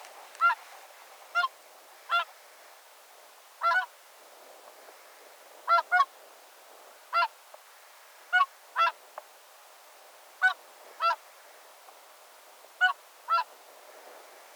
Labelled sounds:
Whooper Swan (Cygnus cygnus)
- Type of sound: alarm call, call
- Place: Eastern Region, Iceland
- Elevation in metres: 800
- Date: 2018-08-05 09:00